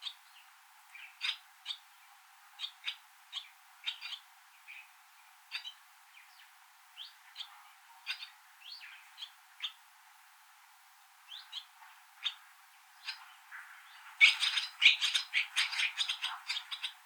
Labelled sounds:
Barn Swallow (Hirundo rustica)
- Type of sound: Begging calls